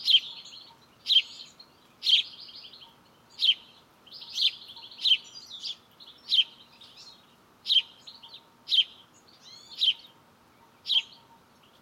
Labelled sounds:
House Sparrow (Passer domesticus)